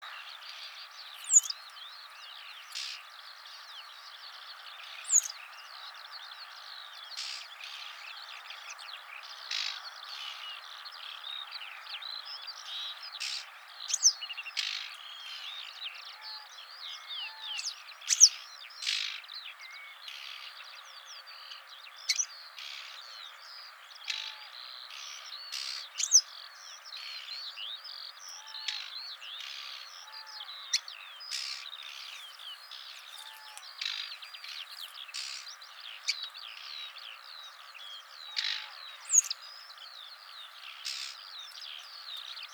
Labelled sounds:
Western Yellow Wagtail (Motacilla flava)
- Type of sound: call
- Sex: male
- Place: Gmina Opinogóra Górna (near Patory), Ciechanów County, Masovian Voivodeship, Poland
- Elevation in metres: 110
- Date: 2013-05-07 07:00
- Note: Habitat: farmland